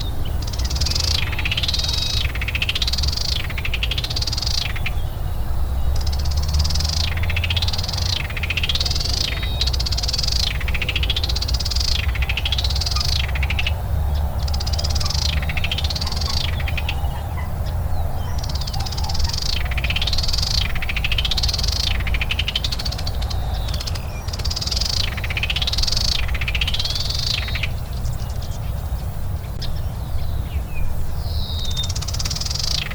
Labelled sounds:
Apolinar's Wren (Cistothorus apolinari)